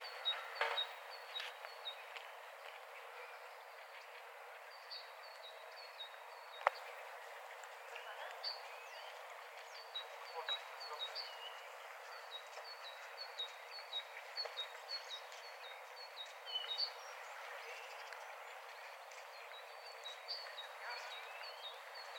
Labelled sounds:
Yellowhammer (Emberiza citrinella)
- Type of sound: call
- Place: Bobingen / Schwettinger -in Bayern, Germany
- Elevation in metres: 516
- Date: 2021-02-20